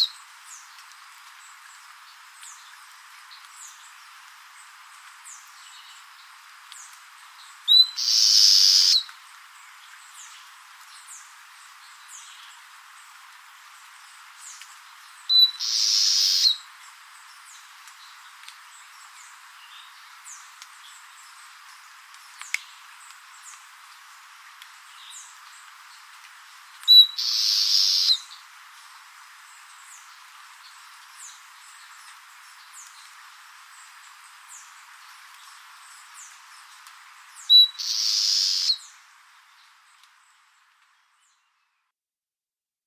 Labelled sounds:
Ochre-rumped Antbird (Drymophila ochropyga)
- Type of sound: song